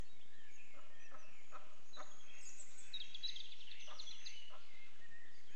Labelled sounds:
Western Capercaillie (Tetrao urogallus)
- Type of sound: call
- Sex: female
- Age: adult
- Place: Arzier-Le Muids, Nyon District, Vaud, Switzerland
- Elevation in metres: 1300
- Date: 2021-04-25 06:30